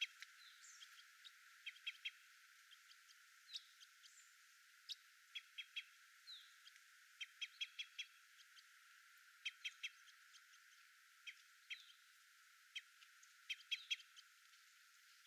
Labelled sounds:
Red Crossbill (Loxia curvirostra)
- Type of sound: call